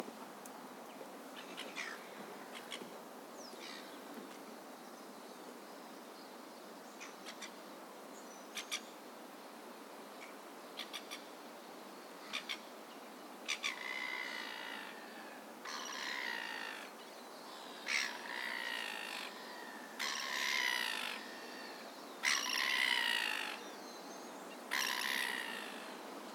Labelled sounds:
Silver Gull (Chroicocephalus novaehollandiae)
- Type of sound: call
- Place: Stieglitz, Break O'Day Council, Tasmania, Australia
- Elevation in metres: 30
- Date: 2023-04-22 07:30